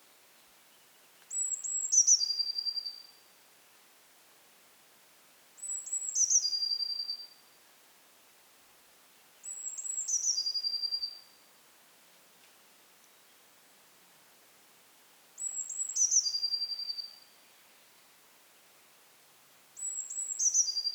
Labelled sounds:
Eurasian Blue Tit (Cyanistes caeruleus)
- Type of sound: song